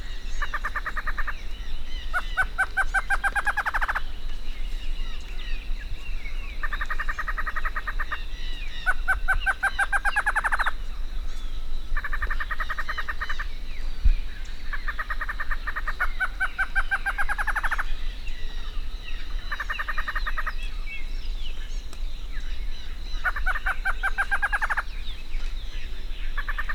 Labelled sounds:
Planalto Slaty Antshrike (Thamnophilus pelzelni)